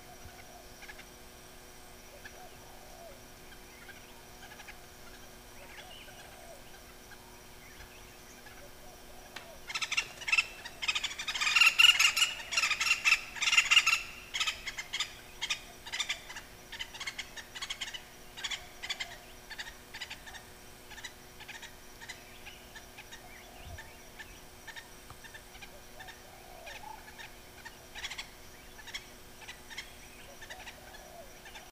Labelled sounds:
Black-headed Woodpecker (Picus erythropygius)
- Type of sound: call